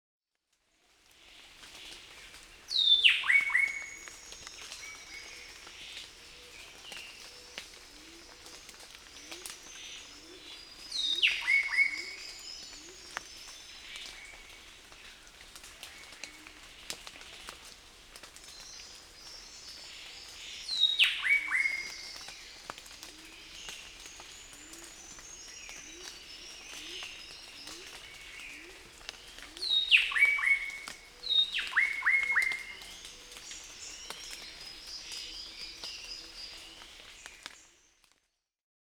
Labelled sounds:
Bower's Shrikethrush (Colluricincla boweri)
- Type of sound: song
- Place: Tully Falls National Park, Queensland, Australia
- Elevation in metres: 900
- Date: 2020-01-20 08:00